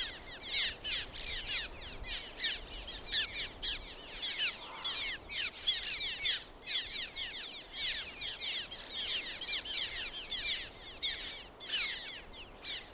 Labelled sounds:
American Cliff Swallow (Petrochelidon pyrrhonota)